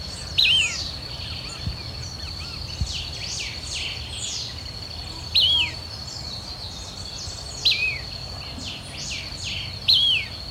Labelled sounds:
Small-billed Elaenia (Elaenia parvirostris)
- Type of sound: call